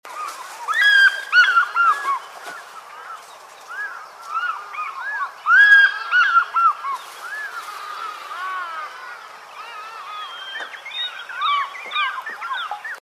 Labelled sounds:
African Fish Eagle (Haliaeetus vocifer)
- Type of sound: call
- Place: Lake Mburo National Park, Uganda
- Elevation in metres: 1300
- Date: 2013-07-04 10:30